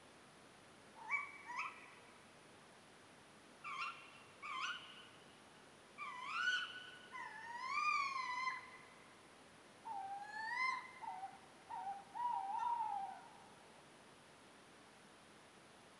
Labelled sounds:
Tawny Owl (Strix aluco)
- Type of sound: call
- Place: Écretteville-lès-Baons, Seine-Maritime, Normandie, France
- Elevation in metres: 130
- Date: 2020-04-12 01:30